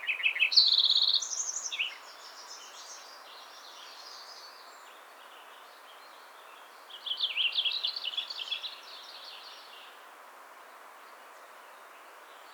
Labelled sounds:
Lincoln's Sparrow (Melospiza lincolnii)
- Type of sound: song